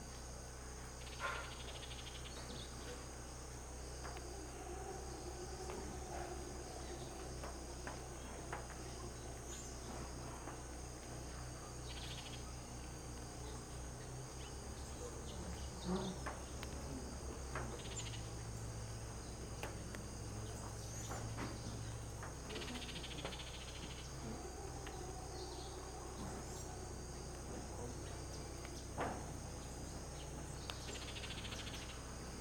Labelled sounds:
Baltimore Oriole (Icterus galbula)
- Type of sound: call
- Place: Refugio Bartola, El Castillo, Departamento de Río San Juan, Nicaragua
- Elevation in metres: 70
- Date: 2017-03-11 06:15